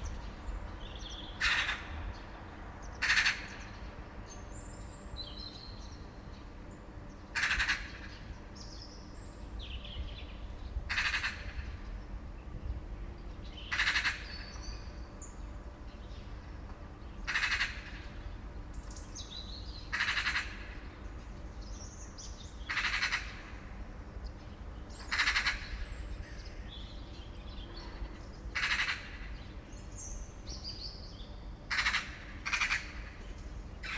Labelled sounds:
Eurasian Magpie (Pica pica)
- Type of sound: alarm call